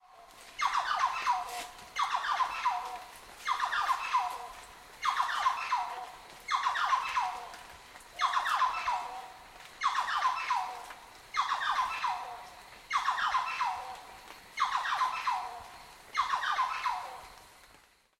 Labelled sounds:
Manus Friarbird (Philemon albitorques)
- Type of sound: call
- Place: Admiralty Islands, Manus Province, Papua New Guinea
- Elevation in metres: 40
- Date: 2017-08-14 07:00
- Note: Not seen. Calling from dense secondary forest